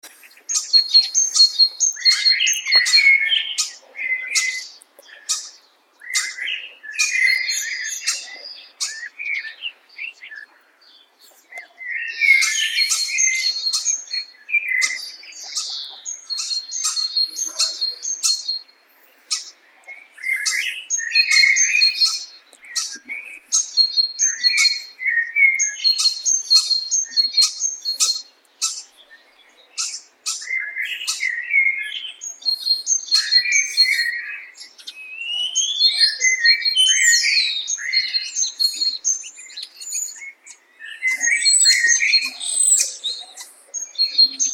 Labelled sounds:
Common Starling (Sturnus vulgaris)
- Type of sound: call, song
- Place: Bobingen / Schwettinger -in Bayern, Germany
- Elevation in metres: 516
- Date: 2018-05-11